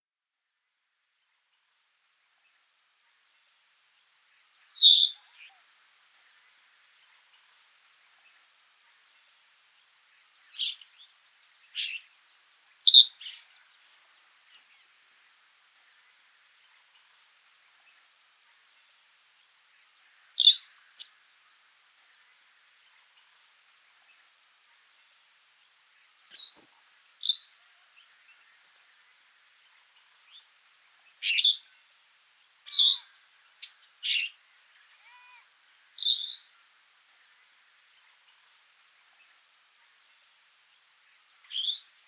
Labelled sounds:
Senegal Parrot (Poicephalus senegalus)
- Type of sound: flight call
- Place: Caio, Cacheu, Guinea-Bissau
- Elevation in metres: 0
- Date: 2020-01-15 17:44